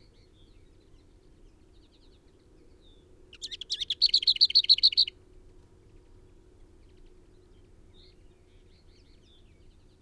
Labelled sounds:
Lesser Whitethroat (Curruca curruca)
- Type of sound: song